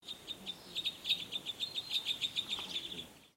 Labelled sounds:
Red Crossbill (Loxia curvirostra)
- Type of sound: call
- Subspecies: balearica
- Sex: male
- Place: Raiguer (near Alcúdia), Illes Balears, Illes Balears, Spain
- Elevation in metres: 90
- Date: 2016-03-21 17:00
- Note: Noise removal w/ Audacity